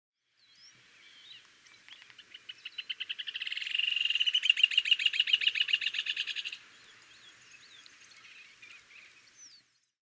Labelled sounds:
Rufous Hornero (Furnarius rufus)
- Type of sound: song
- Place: Lake south of Santa Laura pass, Salta, Argentina
- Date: 2013-10-15 17:00